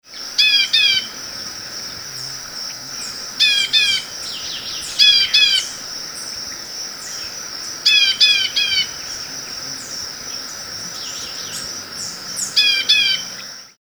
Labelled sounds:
Orange-bellied Euphonia (Euphonia xanthogaster)
- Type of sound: call
- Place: RPPN Serra Bonita, Camacan, Bahia., Brazil
- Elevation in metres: 850
- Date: 2017-06-12 06:30